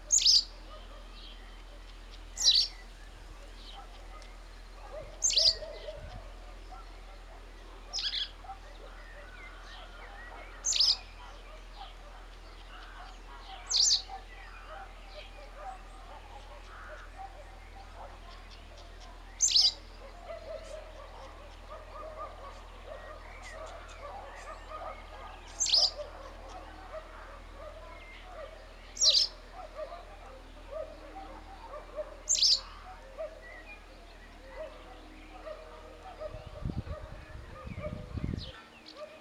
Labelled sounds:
White Wagtail (Motacilla alba)